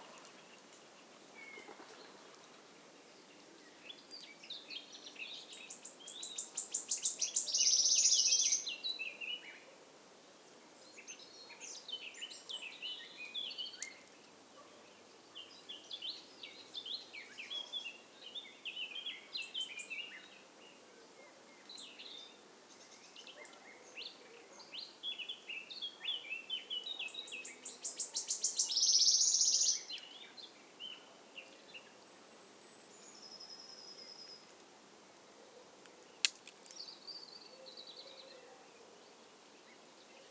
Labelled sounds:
Wood Warbler (Phylloscopus sibilatrix)
- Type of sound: song